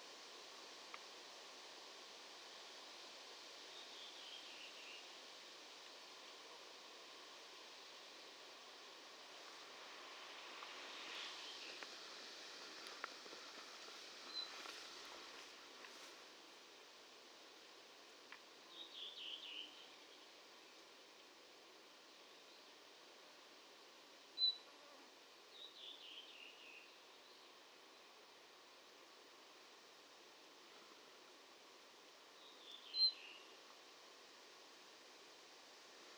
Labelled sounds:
Thrush Nightingale (Luscinia luscinia)
- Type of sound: call